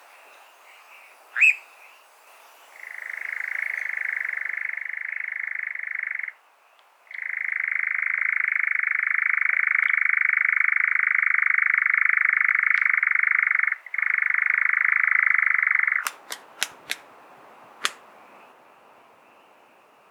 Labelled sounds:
European Nightjar (Caprimulgus europaeus)
- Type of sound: call, call from a perch, wing flapping
- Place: Hyères, Var, Provence-Alpes-Côte d'Azur, France
- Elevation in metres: 60
- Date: 2017-06-20 22:00